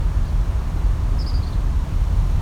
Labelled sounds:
Tropical Kingbird (Tyrannus melancholicus)
- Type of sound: call
- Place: McKinleyville, Humboldt County, California, United States
- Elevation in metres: 10
- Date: 2016-11-10 16:33